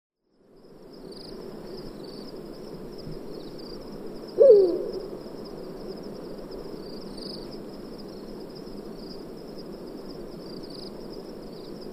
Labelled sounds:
Pharaoh Eagle-Owl (Bubo ascalaphus)
- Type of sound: call, song
- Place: Birkat Al Mouz, Ad Dakhiliyah ‍Governorate, Oman
- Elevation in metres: 700
- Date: 2023-01-19 19:00